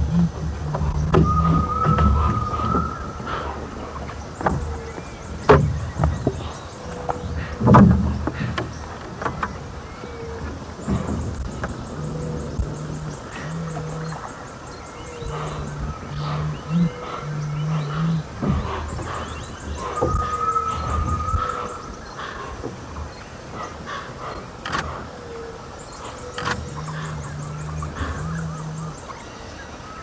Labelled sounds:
Bare-faced Curassow (Crax fasciolata)
- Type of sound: song